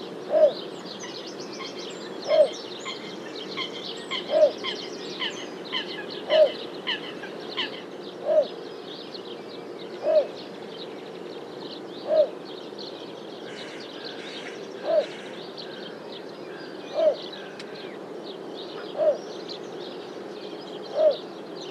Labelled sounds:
Little Bittern (Ixobrychus minutus)
- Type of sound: song